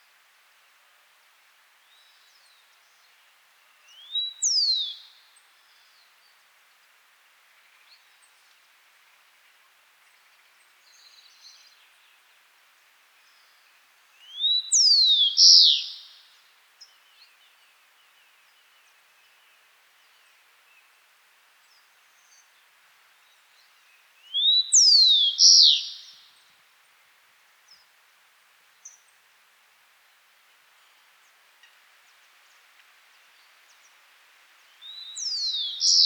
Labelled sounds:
Rufous-collared Sparrow (Zonotrichia capensis)
- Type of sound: song